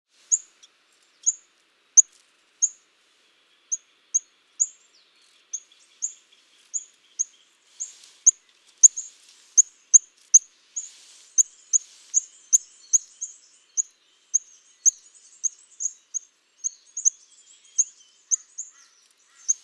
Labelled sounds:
Ashy-throated Warbler (Phylloscopus maculipennis)
- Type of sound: call
- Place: Chopta, Kedarnath NP, Uttarakhand, India
- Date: 2019-04-18 08:00